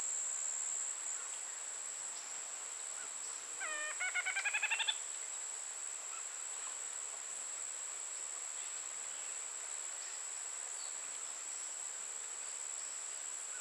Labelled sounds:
Little Cuckoo (Coccycua minuta)
- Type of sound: song, subsong
- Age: adult
- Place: Gran Cruz, Federico Roman, Pando Department, Bolivia
- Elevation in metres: 140
- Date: 2022-10-10 14:49
- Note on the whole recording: in scrub close to the river Madeira